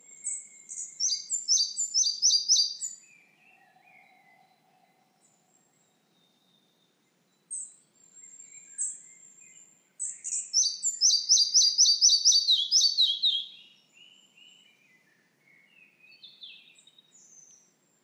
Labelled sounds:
Red-breasted Flycatcher (Ficedula parva)
- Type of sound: song
- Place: Oder-Spree (near Grunow-Dammendorf), Brandenburg, Germany
- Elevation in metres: 90
- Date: 2021-06-01 06:38